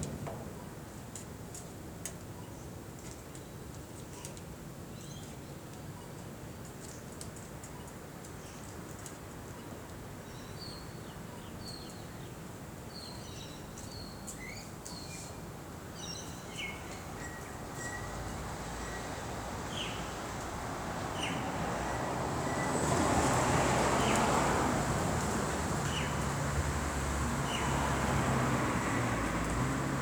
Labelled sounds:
Australian White Ibis (Threskiornis molucca)
- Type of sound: call